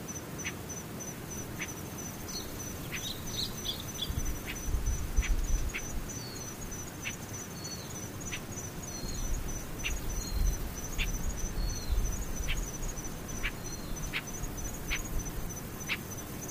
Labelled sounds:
Siberian Rubythroat (Calliope calliope)
- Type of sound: call